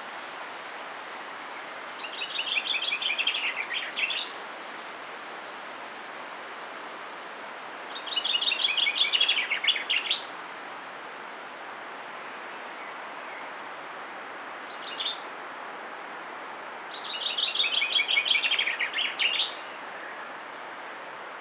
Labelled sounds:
Common Chaffinch (Fringilla coelebs)
- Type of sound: song